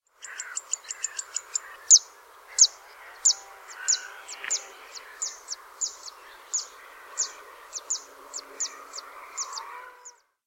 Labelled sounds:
Zitting Cisticola (Cisticola juncidis)
- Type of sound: alarm call
- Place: Lucciana, Haute-Corse, Corse, France
- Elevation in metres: 0
- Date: 2011-04-01 07:00